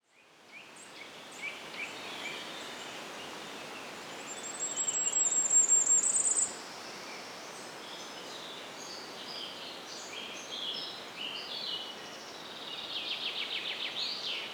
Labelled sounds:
Common Firecrest (Regulus ignicapilla)
- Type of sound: song
- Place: Gmina Pielgrzymka (near Bełczyna), Powiat złotoryjski, Dolnośląskie, Poland
- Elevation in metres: 460
- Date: 2021-06-06 13:05